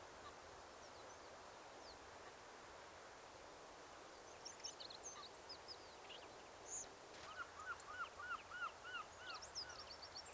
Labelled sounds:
Eurasian Wren (Troglodytes troglodytes)
- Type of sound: song